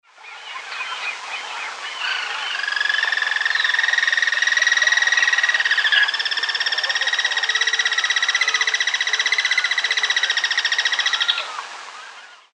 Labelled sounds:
Guira Cuckoo (Guira guira)
- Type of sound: song
- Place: Saladillo, Buenos Aires, Argentina